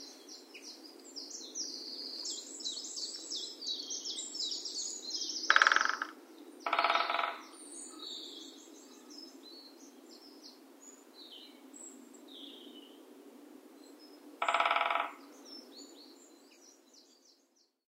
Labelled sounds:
Great Spotted Woodpecker (Dendrocopos major)
- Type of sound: drumming